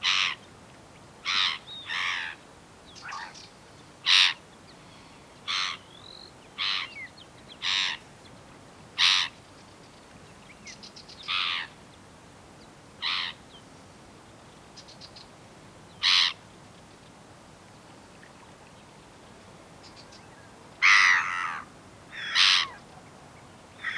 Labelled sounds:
Black-headed Gull (Chroicocephalus ridibundus)
- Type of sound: call